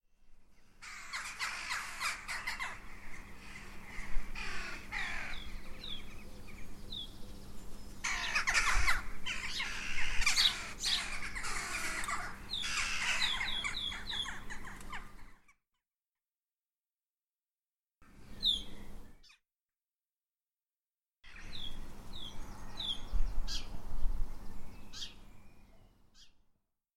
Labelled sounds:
House Sparrow (Passer domesticus)
- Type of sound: alarm call
- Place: Bangor, North Down, Northern Ireland, United Kingdom
- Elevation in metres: 30
- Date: 2014-06-02 05:30
- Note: UPDATE: After posting the account (below) the identity of this call was sorted out thanks to Herman van der Meer, who suggested that it was a House Sparrow, and Frank Holzapfel, who located another version of the call among his recordings. A great result and I am indebted to both Herman and Frank and I am delighted to have learned something new - and about such a common bird! To follow the saga to its conclusion, it is important to follow the link to the discussion. This Starling call has taken almost a year to identify. I heard the sound in the early morning (around 0530hrs on 2 June 2014) and the recording I made of it then already exists as XC187738. I was trying to record a Collared Dove at the time but my outstretched arm holding black-tipped microphones and a see-through reflector dish infuriated a passing group of Jackdaws and they alighted and gave off merry hell. The rumpus had a knock-on effect on other birds, such as local House Sparrows, who joined in. I was facing the Jackdaws and holding the microphones to best effect. Behind me and coming from nearby back gardens (obscured by houses) came another sound whose delivery suggested that not just Jackdaws and House Sparrows were narked by my presence. The Jackdaws flew off and I looked around for the source of the strange ‘call-to-attention’ piping. By this stage I could not see any other birds in the vicinity. But because the neighbourhood is close to the street where I live, I had a good idea of the possibilities. I could not imagine the call being made by the likes of a Robin, Dunnock, Wren, Blackbird, Blue Tit or Coal Tit. Because Great Tit is such a good mimic, I wondered if that might have been the source. However, even for a Great Tit, the sound was too strong and its varied delivery (sometimes a single note, sometimes a series of up to four distinct repeats) seemed odd. The note had something of the feel of Chaffinch anxiety calls but that too was a bit of a hard argument to swallow. What about Starling, the master mimic? Unlikely: because the mystery sound seemed not to be any form of imitation. Rather, its purpose and ‘feel’ suggested an alarm note the like of which I had never heard from a Starling. Over the course of the winter of 2014-2015 I heard the same call twice more. Each time the caller was perched strategically and seemed to emit the call - a short burst, then nothing - from tall trees. I was unable to see the bird but I suspected Starling. During the early spring I again heard the sound but this time I could connect Starling with the broadcast. What happened was this: I detected the call a few times in quick succession, looked over neighbouring gardens and saw a Sparrowhawk zooming by in full hunting flight. With the Sparrowhawk gone, a Starling flew from among a dense growth of ivy encircling a tree trunk. The sound really could not have come from any other bird. A few weeks later - on 2 April 2015 - I heard the call again. This time I recorded it. Unfortunately the recording is very poor [XC264943]. Once again, the source was traceable to a Starling, one of which was sitting on a telegraph pole. This time the panic had been caused by a cat. The Starling, I assume, had spotted the predator. Acting as lookout, it called several times, causing all small birds within earshot to react. I could not see the full train of events: so mobbing might have occurred too? Because the call was uttered several times, I (just about) managed to capture its final burst. Finally, in June, I was watching Blackbirds on my lawn when, once again, I heard the call. By now I recognise it. Upon hearing it, the Blackbirds, most of which were adult males (three moulting males, two moulting adult females and a fledged juvenile) dived into undergrowth instantly. Based on their behaviour, they knew the sound as a message to flee. I assume that, as is normal, the juvenile Blackbird fled when the adults did so, thereby learning the importance of the sound. What was going on? Basically, a low-flying Sparrowhawk had been spotted by a sentinel Starling. Naturally I wanted to see the Starling utter the sound again. Even though it did not, I am no longer a Doubting Thomas! I have re-edited the original recording to try and isolate the sound from a cacophony of Jackdaw cackles. The note can be heard at 0:05 (just before the sixth second) and 0:06 (just before the seventh second). At 0:12 a single note is repeated quickly to become four blasts within the thirteenth second [0:13] and start of the fourteenth second. A fairly clear utterance is at 0:18 and, from 0:21, three blasts occur in fairly quick succession